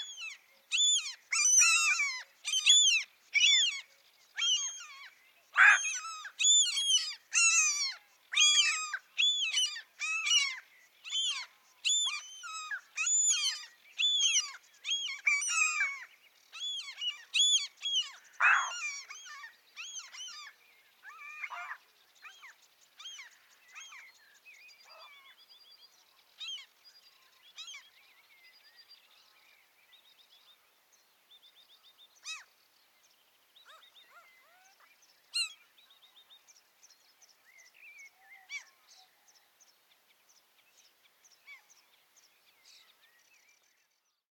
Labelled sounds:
Common Gull (Larus canus)
- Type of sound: alarm call